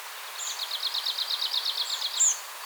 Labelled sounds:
Arctic Warbler (Phylloscopus borealis)
- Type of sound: song
- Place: Baikal Ringing Station, Tankhoy, Irkutsk, Russian Federation
- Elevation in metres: 440
- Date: 2018-05-23 08:02